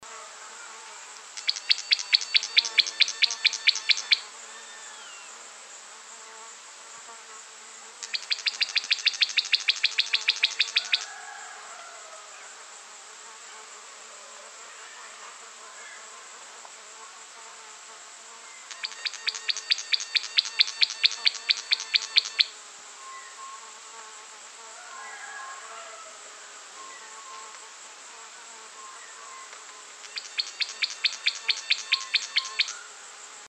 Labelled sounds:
Grey-backed Camaroptera (Camaroptera brevicaudata)
- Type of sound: song
- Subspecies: erlangeri
- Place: Arabuko-Sokoke Forest, Kenya
- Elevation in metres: 60
- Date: 2018-12-03 09:51